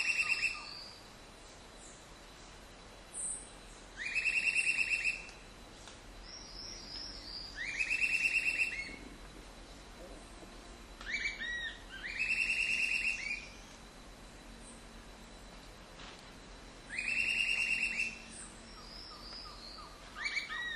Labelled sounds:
Grey-hooded Attila (Attila rufus)